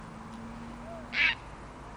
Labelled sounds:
Purple Heron (Ardea purpurea)
- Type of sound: nocturnal flight call
- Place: Savoie Technolac (near Le Bourget-du-Lac), Savoie, Rhône-Alpes, France
- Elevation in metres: 240
- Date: 2021-09-02 21:30
- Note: Hi guys, This audio could song like Purple heron, is-it possible to exclude Grey Heron ? Thanks !